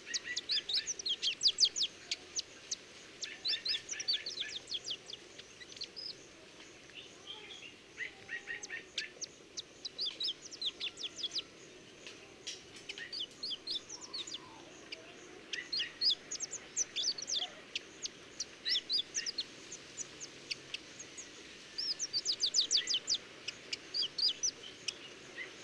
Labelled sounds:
Variable Sunbird (Cinnyris venustus)